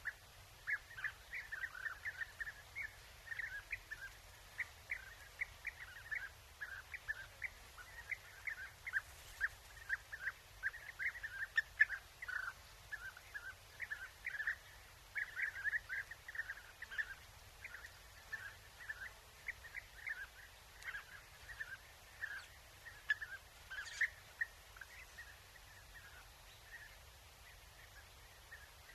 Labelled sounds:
European Bee-eater (Merops apiaster)